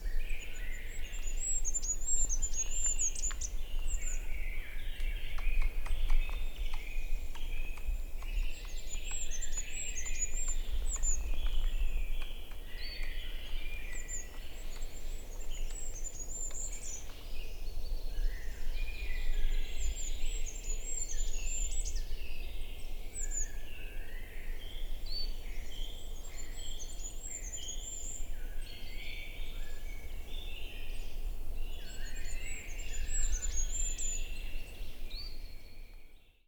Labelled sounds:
Goldcrest (Regulus regulus)
- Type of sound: song